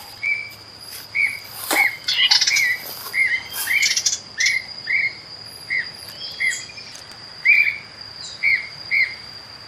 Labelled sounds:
Brown-crested Flycatcher (Myiarchus tyrannulus)
- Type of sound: song
- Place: Setor Samambaia, mata seca, perto da UFG-Agronomia, Goiânia-Goiás, Brazil
- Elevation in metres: 750
- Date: 2019-02-26 7:42